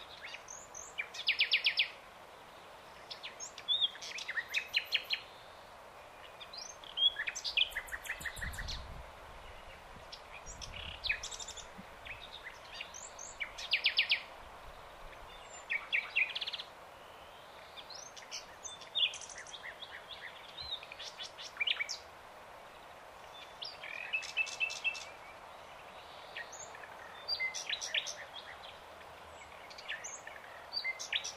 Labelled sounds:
Common Nightingale (Luscinia megarhynchos)
- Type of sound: song